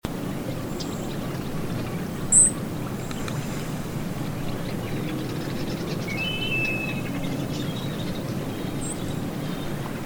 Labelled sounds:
Lincoln's Sparrow (Melospiza lincolnii)
- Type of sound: flight call
- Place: Rocky Point Bird Observatory, Metchosin, Vancouver Island, BC, Canada
- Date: 2012-09-14 07:01